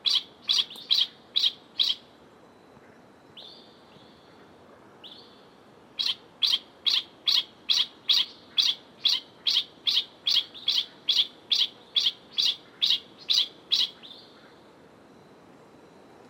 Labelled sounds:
Yellow-breasted Apalis (Apalis flavida)
- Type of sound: call